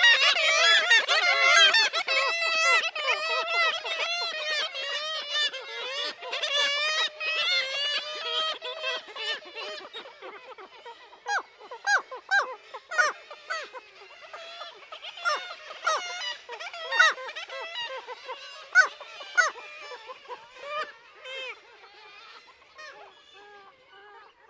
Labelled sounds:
Black-legged Kittiwake (Rissa tridactyla)
- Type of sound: call